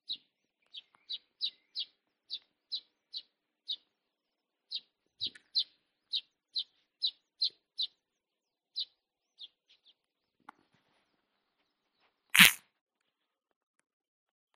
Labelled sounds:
Baya Weaver (Ploceus philippinus)